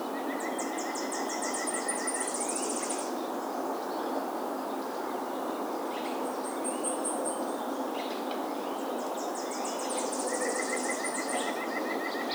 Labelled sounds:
Blackpoll Warbler (Setophaga striata)